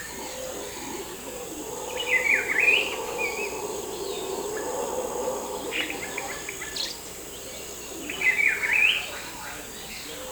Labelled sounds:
Rufous-browed Peppershrike (Cyclarhis gujanensis)
- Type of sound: song
- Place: Finca La Bretaña, Vereda Guaracuara, San Luis de Palenque, Casanare, Colombia
- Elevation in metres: 190
- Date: 2012-07-08 09:30
- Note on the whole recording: Mata de monte.Reference:OHMJPLDA1545